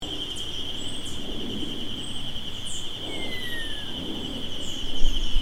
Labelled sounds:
Black-winged Saltator (Saltator atripennis)
- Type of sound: song
- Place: Andes, Heliconia, Antioquia, Colombia
- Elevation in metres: 1900
- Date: 2017-07-02 07:00
- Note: Male foraging at understory different from the individual on XC494289. In this case from a different perch. Second cut